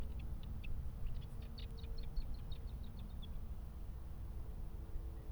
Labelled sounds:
Rock Partridge (Alectoris graeca)
- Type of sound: song
- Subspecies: saxatilis
- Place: Vezzano, Provincia di Trento, Trentino-Alto Adige, Italy
- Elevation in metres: 1600
- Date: 2018-06-15 08:20